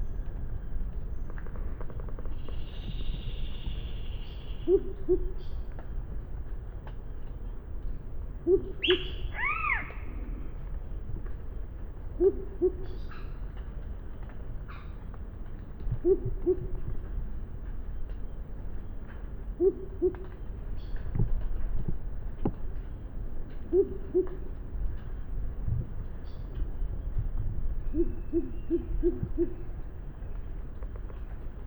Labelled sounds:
Lesson's Motmot (Momotus lessonii)
- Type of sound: song